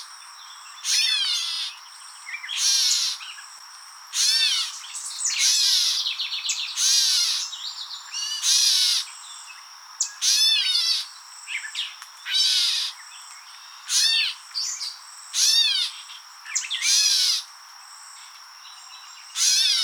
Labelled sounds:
Grey Catbird (Dumetella carolinensis)